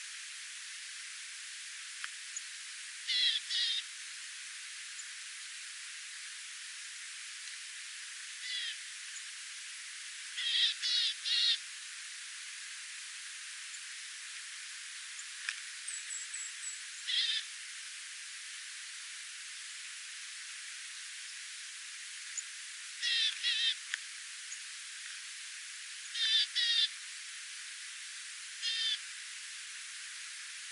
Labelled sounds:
Willow Tit (Poecile montanus)
- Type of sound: call